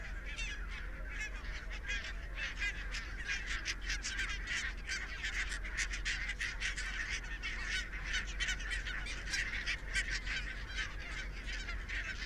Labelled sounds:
Barnacle Goose (Branta leucopsis)
- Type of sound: call, flight call
- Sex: female, male
- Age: adult
- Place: Ruthwell, Dumfries and Galloway, Scotland, United Kingdom
- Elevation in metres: 10
- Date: 2022-02-02 15:50
- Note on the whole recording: Barnacle geese ... dpa 4060s in MixPre3 to Zoom H5 ... not edited ... background noise